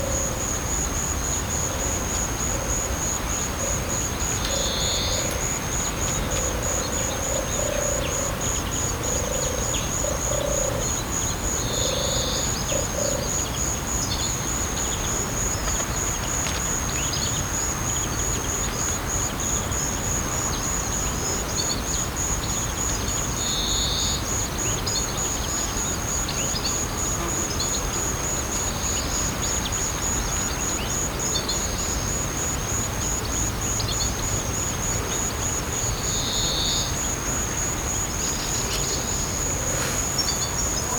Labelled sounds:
European Greenfinch (Chloris chloris)
- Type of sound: song
- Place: Mata Nacional das Dunas de Vila Real de Santo António (near Vila Real de Santo António), Vila Real de Santo António, Faro, Portugal
- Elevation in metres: 0
- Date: 2019-06-28 10:49